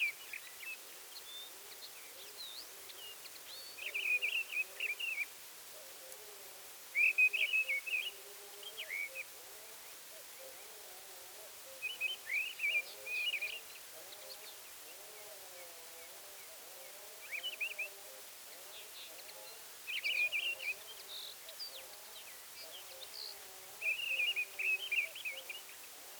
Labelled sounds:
Mistle Thrush (Turdus viscivorus)